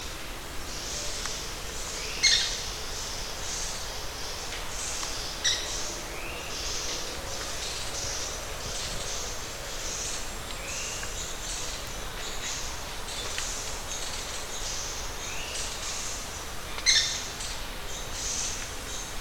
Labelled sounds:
Stub-tailed Spadebill (Platyrinchus cancrominus)
- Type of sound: call
- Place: La Jungla, Los Tuxtlas, Vera Cruz, Mexico
- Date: 2003-04-05 18:00
- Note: ID certainty 100%. (Archiv. tape 161 side A track 14 seq. A)